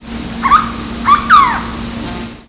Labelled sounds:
Hooded Berryeater (Carpornis cucullata)
- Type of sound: song
- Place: Morro Grande Forest Reserve, Cotia, São Paulo State, Brazil
- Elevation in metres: 990
- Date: 1994-09-07